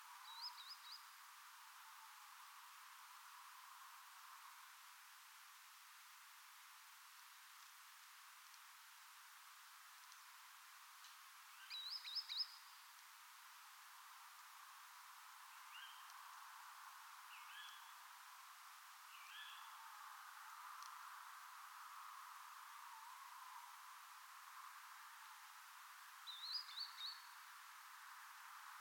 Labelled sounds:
Green Sandpiper (Tringa ochropus)
- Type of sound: nocturnal flight call
- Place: Albussac, Corrèze, Nouvelle-Aquitaine, France
- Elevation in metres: 440
- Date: 2020-09-14 06:33